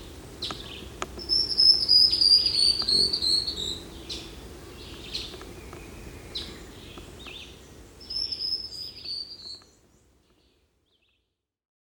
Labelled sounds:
Squamate Antbird (Myrmoderus squamosus)
- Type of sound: song